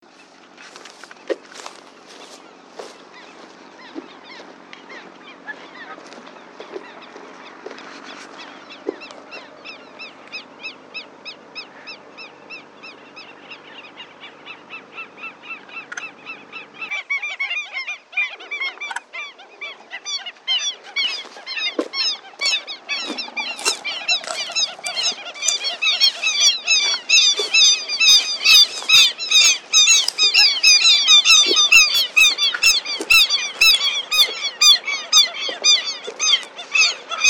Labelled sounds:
Coscoroba Swan (Coscoroba coscoroba)
- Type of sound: subsong
- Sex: female
- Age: adult
- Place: Rio do Oeste, State of Santa Catarina, Brazil
- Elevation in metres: 340
- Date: 2023-09-16 14:30